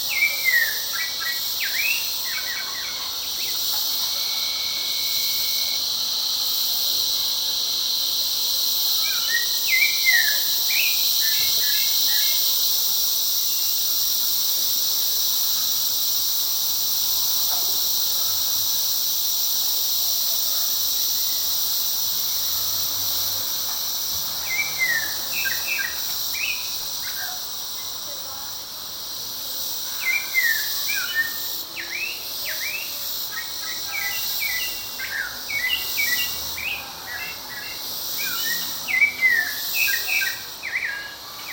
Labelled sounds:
Clay-colored Thrush (Turdus grayi)
- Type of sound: song